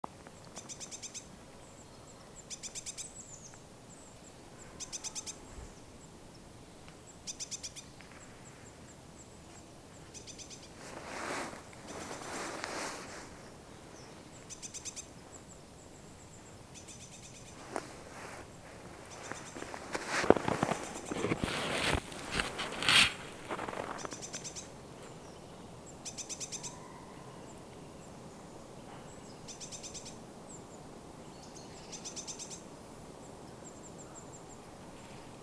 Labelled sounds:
Great Tit (Parus major)
- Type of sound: call, imitation
- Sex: male
- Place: Cheboksary, gorod Cheboksary, Республика Чувашская - Чувашия, Russian Federation
- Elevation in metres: 190
- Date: 2015-03-07 08:30